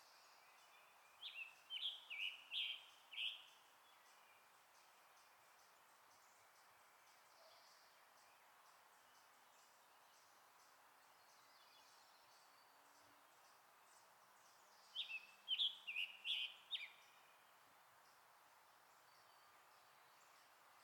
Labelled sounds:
Scarlet Tanager (Piranga olivacea)
- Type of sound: song
- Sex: male
- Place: Pittsburgh, Allegheny County, Pennsylvania, United States
- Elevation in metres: 300
- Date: 2020-05-03 10:00